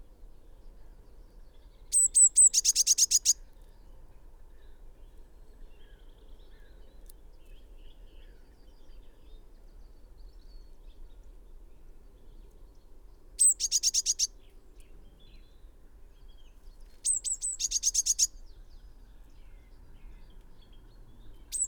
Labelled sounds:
Eurasian Blue Tit (Cyanistes caeruleus)
- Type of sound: song